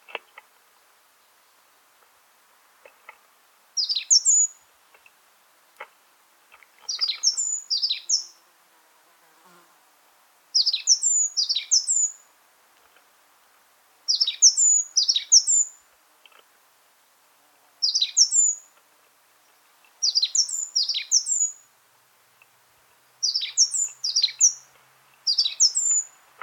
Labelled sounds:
African Blue Tit (Cyanistes teneriffae)
- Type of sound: call